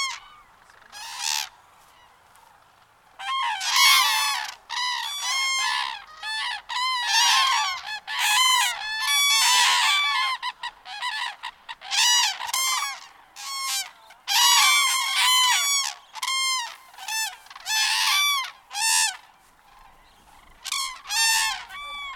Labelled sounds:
Common Crane (Grus grus)